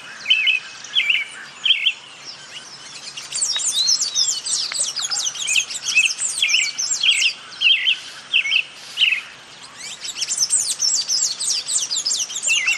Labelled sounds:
Palm Tanager (Thraupis palmarum)
- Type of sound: song